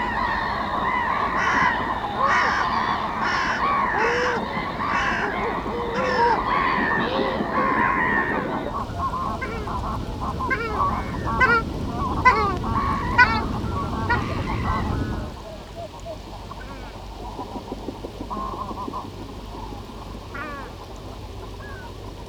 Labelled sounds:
Caspian Gull (Larus cachinnans)